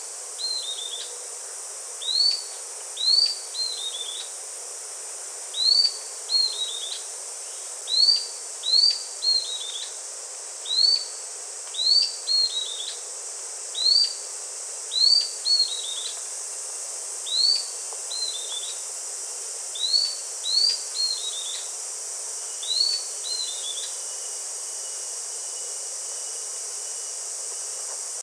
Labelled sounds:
Brown-capped Tyrannulet (Ornithion brunneicapillus)
- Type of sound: call?